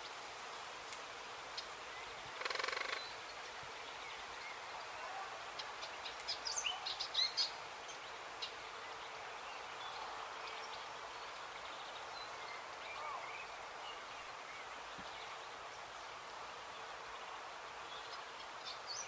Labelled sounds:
Western Olivaceous Warbler (Iduna opaca)
- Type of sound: song